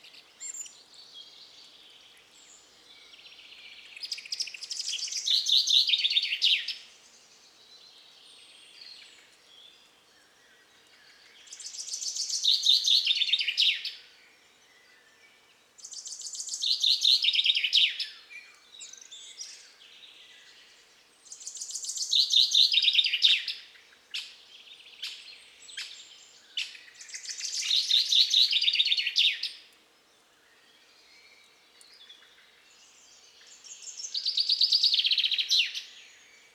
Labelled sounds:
Common Chaffinch (Fringilla coelebs)
- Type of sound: song